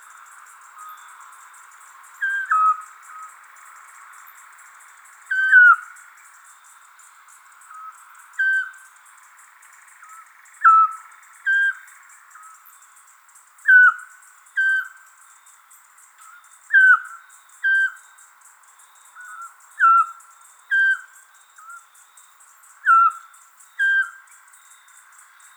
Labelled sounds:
Eurasian Scops Owl (Otus scops)
- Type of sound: song